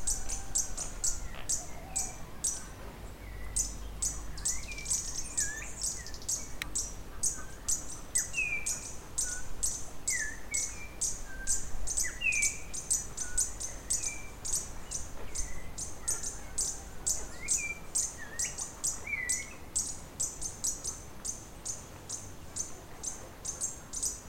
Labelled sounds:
Sparkling Violetear (Colibri coruscans)
- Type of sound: song